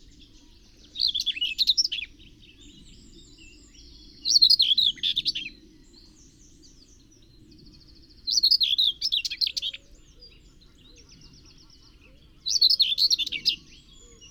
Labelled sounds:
Common Whitethroat (Curruca communis)
- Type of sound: song